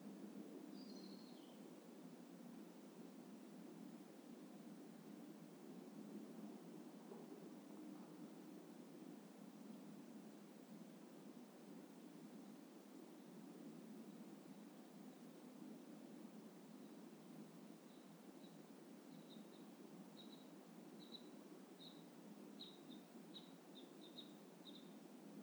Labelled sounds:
Red Crossbill (Loxia curvirostra)
- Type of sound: flight call
- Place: Bobingen / Schwettinger -in Bayern, Germany
- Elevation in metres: 516
- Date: 2018-11-20